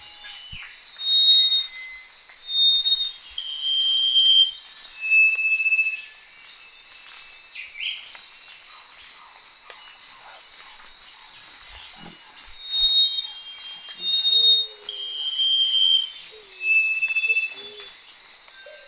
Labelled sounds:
Rufous-throated Solitaire (Myadestes genibarbis)
- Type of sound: Song
- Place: Cachote, Barahona, Dominican Republic
- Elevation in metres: 1400
- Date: 2012-03-20